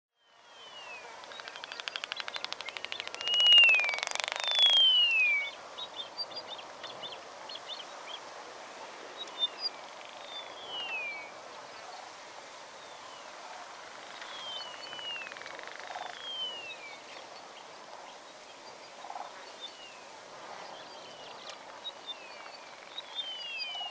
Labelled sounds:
Cape Clapper Lark (Mirafra apiata)
- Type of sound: song
- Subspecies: marjoriae
- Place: Bontebok National Park, Swellendam, Western Cape, South Africa
- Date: 2017-09-29 09:30